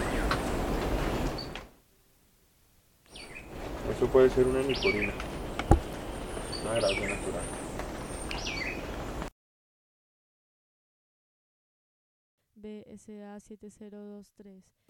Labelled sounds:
Grey-breasted Wood Wren (Henicorhina leucophrys)